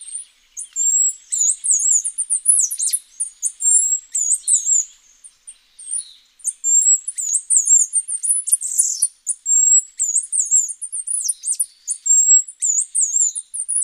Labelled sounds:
Chestnut-capped Brushfinch (Arremon brunneinucha)
- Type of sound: song